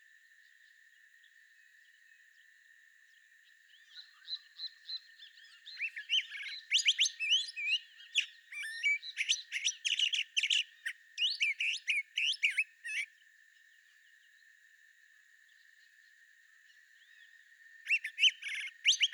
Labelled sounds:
Curve-billed Thrasher (Toxostoma curvirostre)
- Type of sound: song